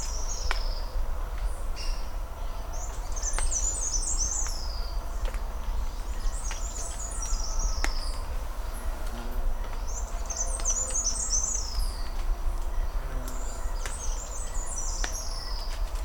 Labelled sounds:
Ochraceous Wren (Troglodytes ochraceus)
- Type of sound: Song